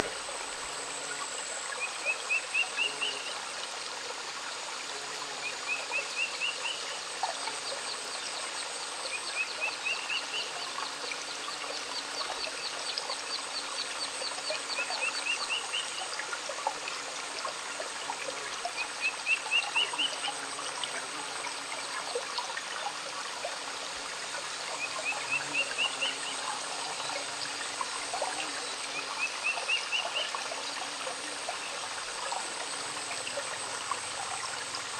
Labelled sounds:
Square-tailed Drongo-Cuckoo (Surniculus lugubris)
- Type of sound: song
- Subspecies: lugubris
- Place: Kecamatan Pakem, Kabupaten Sleman, Daerah Istimewa Yogyakarta, Indonesia
- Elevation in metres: 440
- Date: 2023-03-23 07:00
- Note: Single bird calling faraway in ricefield. High pass filter 12dB at 1000 Hz, noise reduction 6dB, normalized to -3dB